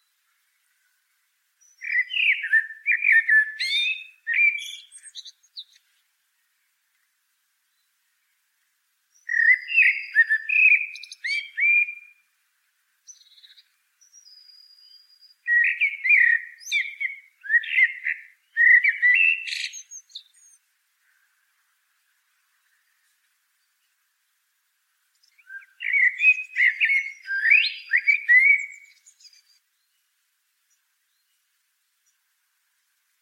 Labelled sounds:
Common Blackbird (Turdus merula)
- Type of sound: song